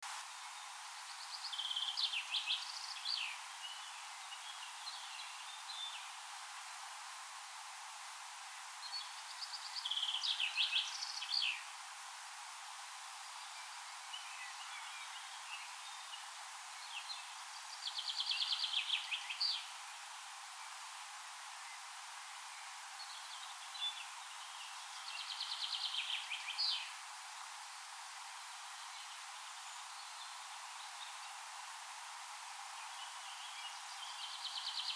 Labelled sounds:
Common Chaffinch (Fringilla coelebs)
- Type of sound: song
- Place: Siebentischwald, Augsburg, Bavarian Swabia, Bavaria -weLAGERÄ-kl.tan2, Germany
- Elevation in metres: 500
- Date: 2016-05-09 08:00